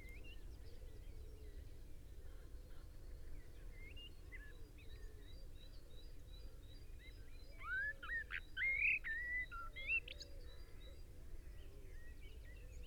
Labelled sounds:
Common Blackbird (Turdus merula)
- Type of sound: song